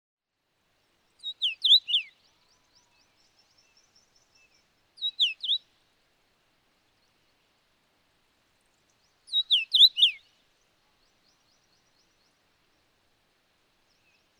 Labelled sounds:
Common Rosefinch (Carpodacus erythrinus)